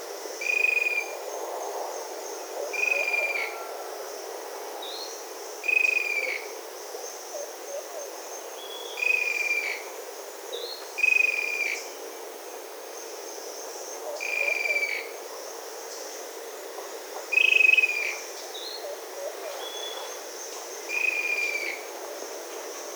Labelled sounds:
White-bellied Pygmy Tyrant (Myiornis albiventris)
- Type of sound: song